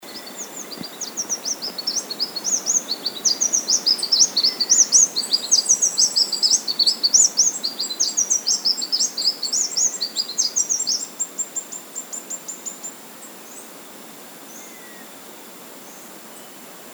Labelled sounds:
Spectacled Whitestart (Myioborus melanocephalus)
- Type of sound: song
- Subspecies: bolivianus
- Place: Sta Cruz: Camino a Locotal, 2.9 km NNE Mirador de Siberia, Bolivia
- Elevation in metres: 2200
- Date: 2023-01-28 06:45
- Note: same individual as in 778925